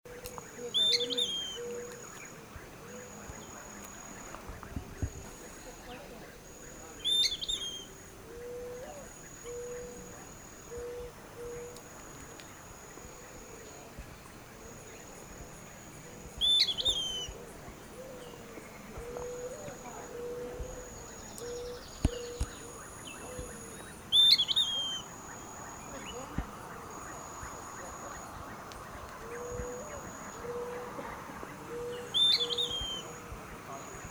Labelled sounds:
Puerto Rican Flycatcher (Myiarchus antillarum)
- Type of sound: song
- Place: Susua State Forest, Puerto Rico
- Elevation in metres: 300
- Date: 2009-04-01 18:50
- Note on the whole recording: Natural vocalization from unseen individual on ridge in semi-deciduous dry scrub